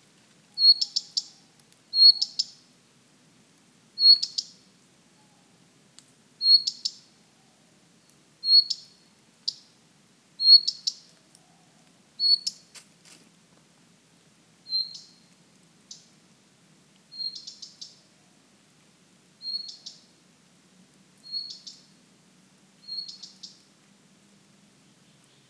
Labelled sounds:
Common Redstart (Phoenicurus phoenicurus)
- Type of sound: call